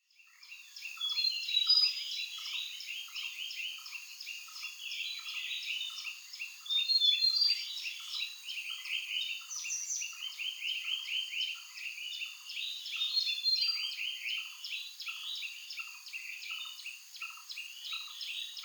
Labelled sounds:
Yellow-bellied Warbler (Abroscopus superciliaris)
- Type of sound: song
- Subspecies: superciliaris
- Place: Nahm Dong park, Ban Xiang, Luang Prabang, Laos
- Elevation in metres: 550
- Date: 2021-04-12 08:00